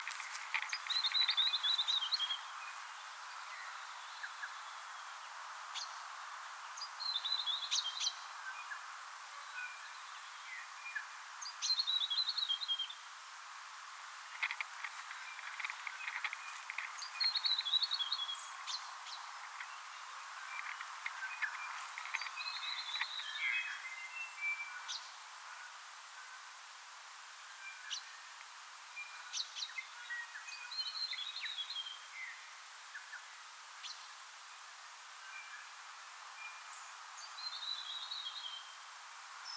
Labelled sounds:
Tomtit (Petroica macrocephala)
- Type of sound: song
- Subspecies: macrocephala
- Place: Mount Cargill, Dunedin City, Otago, New Zealand
- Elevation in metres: 273
- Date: 2017-03-20 10:00
- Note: South Island Tomtit in Manuka scrub